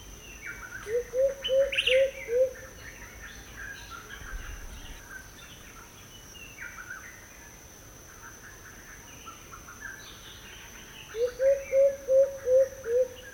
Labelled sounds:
Black-throated Coucal (Centropus leucogaster)
- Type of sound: song
- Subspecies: neumanni
- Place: Semuliki Forest NP, Uganda
- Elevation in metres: 700
- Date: 2023-07-06 07:30